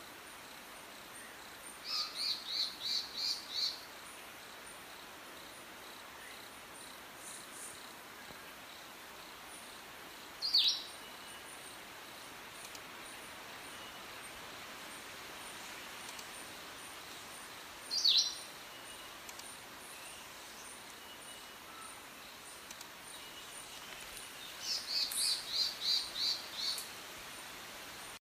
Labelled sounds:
Lesser Greenlet (Pachysylvia decurtata)